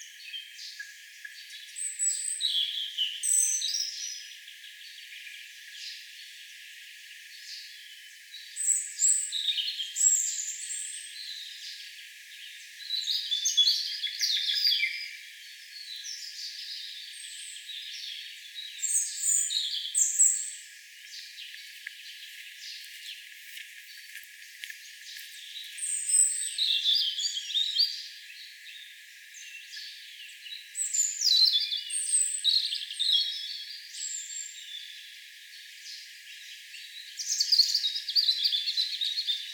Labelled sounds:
European Robin (Erithacus rubecula)
- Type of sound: song